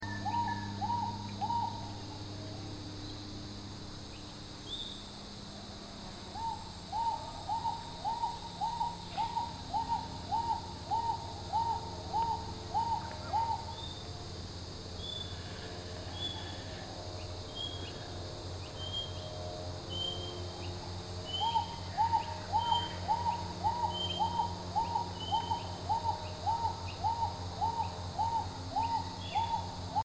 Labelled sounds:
Wonga Pigeon (Leucosarcia melanoleuca)
- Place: Bilambil Heights, New South Wales, Australia
- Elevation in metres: 0
- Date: 2021-01-22 07:45